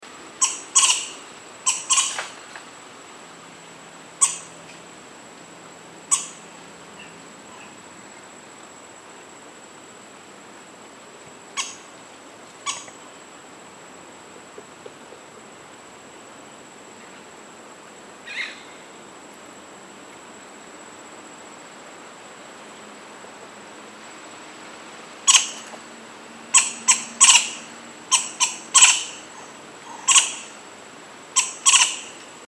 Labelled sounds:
Pale-billed Woodpecker (Campephilus guatemalensis)
- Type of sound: flight call
- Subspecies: guatemalensis
- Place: La Selva biological station, Heredia, Costa Rica
- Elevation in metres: 60
- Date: 2019-02-01